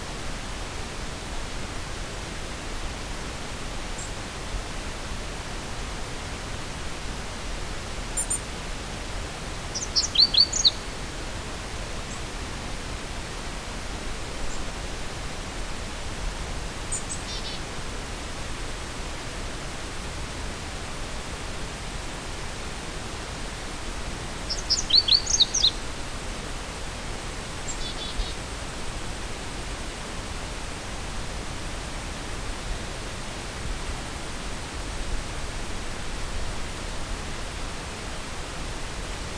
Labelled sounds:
Indigo Bunting (Passerina cyanea)
- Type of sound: song
- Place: Fort Boise Wildlife Management Area, Canyon County, Idaho, United States
- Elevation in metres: 667
- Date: 2017-07-29 15:00